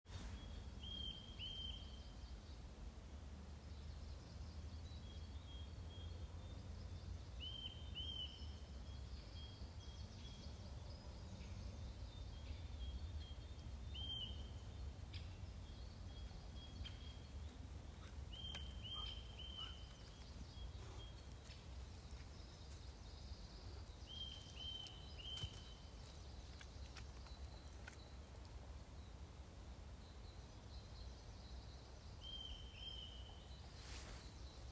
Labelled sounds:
Eurasian Nuthatch (Sitta europaea)
- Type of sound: song
- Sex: male
- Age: adult
- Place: Forest, Poland
- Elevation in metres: 128
- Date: 2022-03-15 14:00
- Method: in the hand
- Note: It was a cold day, in the forest near a stream